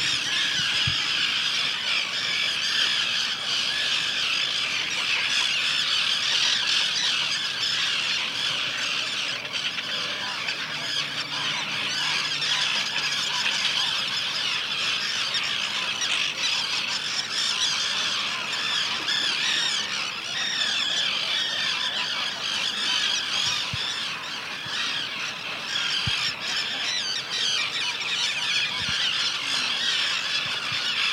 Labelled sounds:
Common Tern (Sterna hirundo)